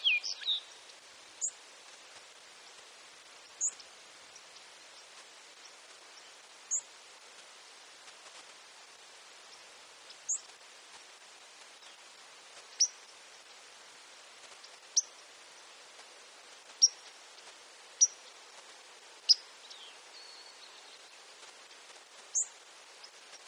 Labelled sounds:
Red Fox Sparrow (Passerella iliaca)